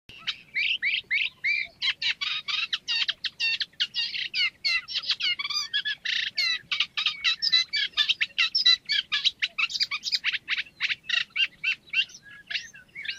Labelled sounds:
Eurasian Reed Warbler (Acrocephalus scirpaceus)
- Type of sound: song
- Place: Oder-Spree (near Storkow (Mark)), Brandenburg, Germany
- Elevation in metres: 40
- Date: 2018-06-02 03:56